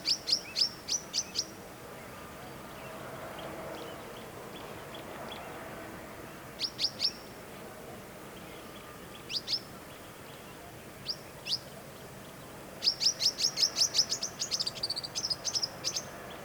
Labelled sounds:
Pin-tailed Whydah (Vidua macroura)